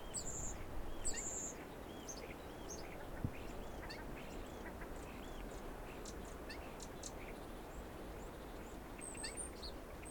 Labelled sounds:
Common Starling (Sturnus vulgaris)